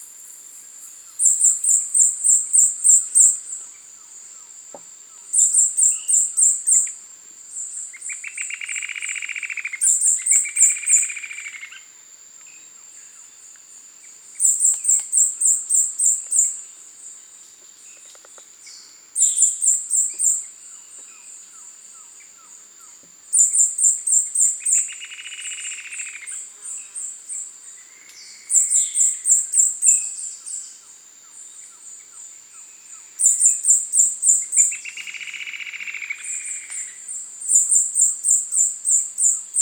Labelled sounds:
Bahia Antwren (Herpsilochmus pileatus)
- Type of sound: song